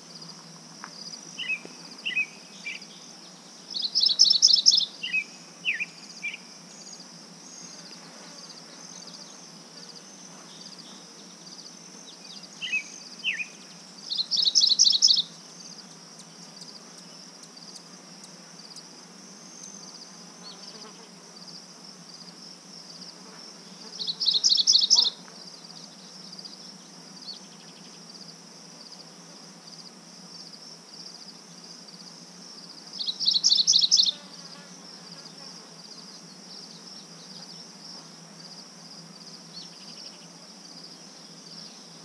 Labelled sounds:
MacGillivray's Warbler (Geothlypis tolmiei)
- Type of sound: song